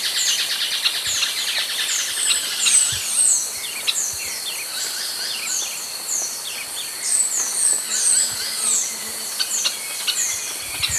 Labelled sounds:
Striated Softtail (Thripophaga macroura)
- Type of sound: call
- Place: Boa Nova humid area, Bahia, Brazil
- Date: 2004-02-05 05:00
- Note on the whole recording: ID certainty 100%. (Archiv. tape 307 side A track 46 seq. B)